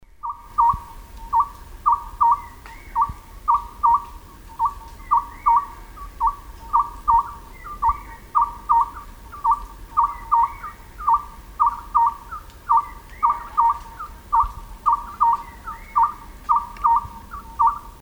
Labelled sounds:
Oriental Scops Owl (Otus sunia)
- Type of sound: call
- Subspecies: malayanus
- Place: Dongzhai Nature Reserve, Henan Province, China
- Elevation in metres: 175
- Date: 2011-04-22 19:17